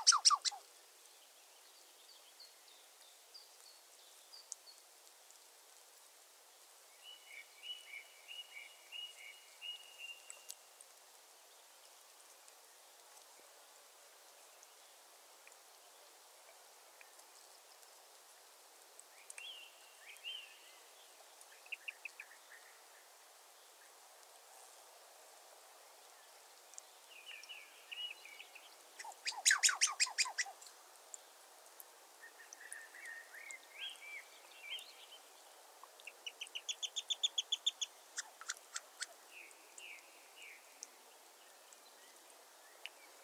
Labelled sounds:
Common Shelduck (Tadorna tadorna)
- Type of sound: call